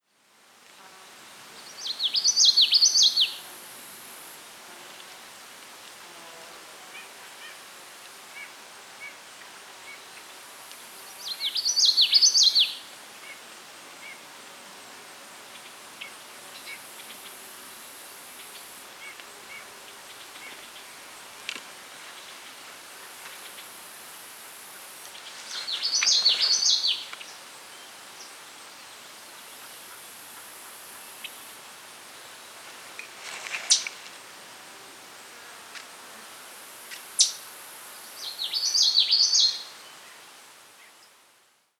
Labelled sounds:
Common Yellowthroat (Geothlypis trichas)
- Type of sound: song
- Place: Sherburne NWR, Sherburne, Minnesota, United States
- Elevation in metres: 300
- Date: 2018-07-28 13:15